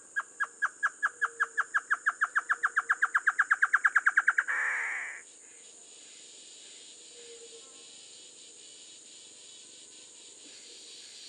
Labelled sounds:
Great Antshrike (Taraba major)
- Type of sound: song